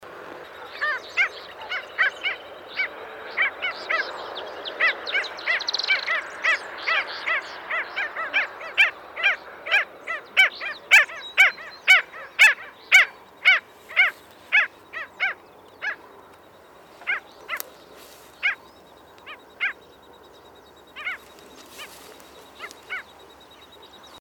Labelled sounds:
White-backed Stilt (Himantopus melanurus)
- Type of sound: flight call
- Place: Rio Grande, RS, Brazil
- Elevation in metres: 0
- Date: 2004-08-30 08:24
- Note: marsh - two birds taking off and in flight